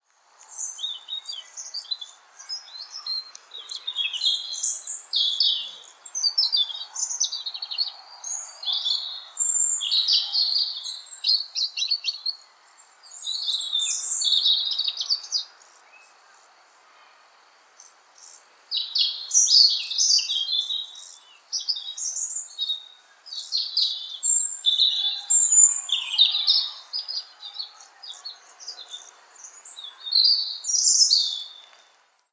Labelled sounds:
European Robin (Erithacus rubecula)
- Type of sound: song
- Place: Estuário do Âncora, Caminha, Viana do Castelo, Portugal
- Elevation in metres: 0
- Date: 2023-09-30 16:57